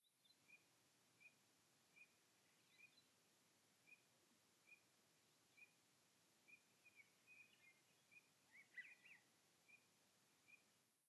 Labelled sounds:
Green-winged Teal (Anas carolinensis)
- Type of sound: call
- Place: Yukon, Unorganized (near Beaver Creek), Yukon, Yukon Territory, Canada
- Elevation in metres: 600
- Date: 2018-06-02 01:15
- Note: Bandpass filter 100-8k Hz